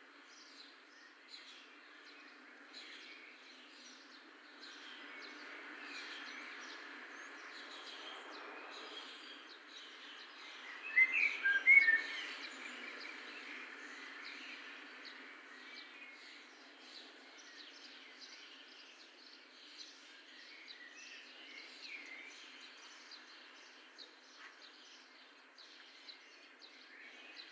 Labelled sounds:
Common Blackbird (Turdus merula)